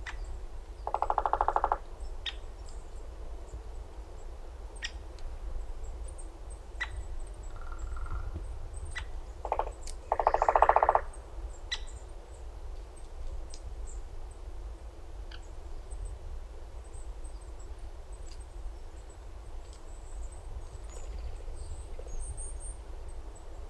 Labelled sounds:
Great Spotted Woodpecker (Dendrocopos major)